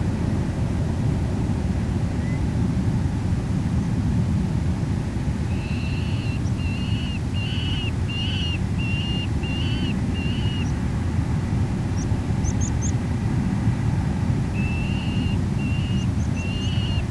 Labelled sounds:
Peregrine Falcon (Falco peregrinus)
- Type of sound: flight call